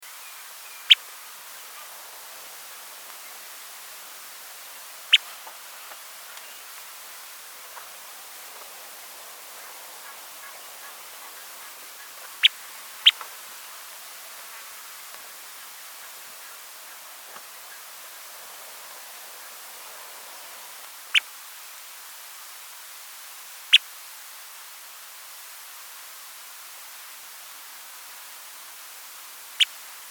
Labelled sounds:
Kittlitz's Plover (Charadrius pecuarius)
- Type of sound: call, flight call
- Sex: male
- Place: Lake Manyara National Park, road loop to lake, Babati, Arusha, Tanzania
- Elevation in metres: 950
- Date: 2017-10-31 14:56
- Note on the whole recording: Calling on ground, then at flight at end of track